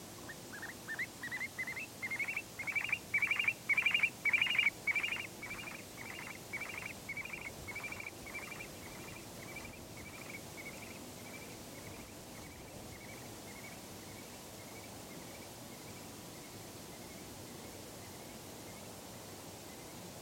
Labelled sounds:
Eurasian Stone-curlew (Burhinus oedicnemus)
- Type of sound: call
- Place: Province de Boulemane, Fès-Meknès, Morocco
- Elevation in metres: 950
- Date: 2020-04-03 20:25